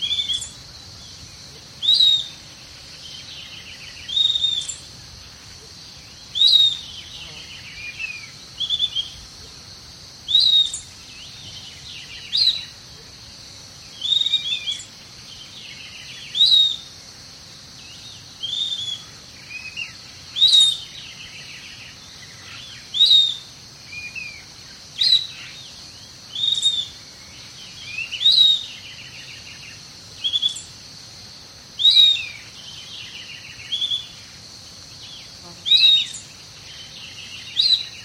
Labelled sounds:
Piratic Flycatcher (Legatus leucophaius)
- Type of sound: song